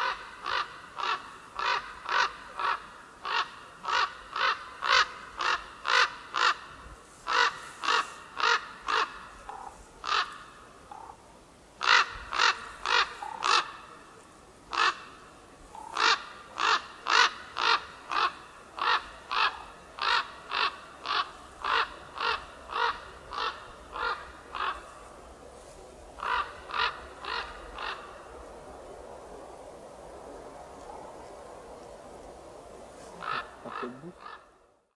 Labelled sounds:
Northern Raven (Corvus corax)